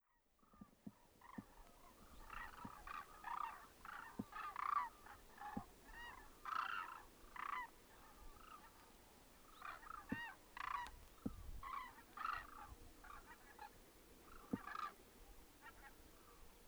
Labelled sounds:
Hooded Crane (Grus monacha)
- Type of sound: call, flight call
- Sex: female, male
- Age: adult, juvenile
- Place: Sosan, Chungcheongnam-do, South Korea
- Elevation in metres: 0
- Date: 2023-02-14 10:00
- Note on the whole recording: Calls and flight calls from flock; at least 170 in immediate area, feeding on farmland on reclaimed land close to the lake edge. High pass filter at 1000Hz/6db; two cuts